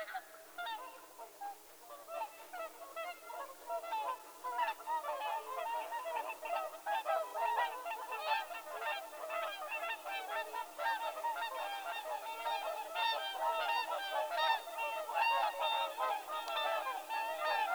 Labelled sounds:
Whooper Swan (Cygnus cygnus)
- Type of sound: song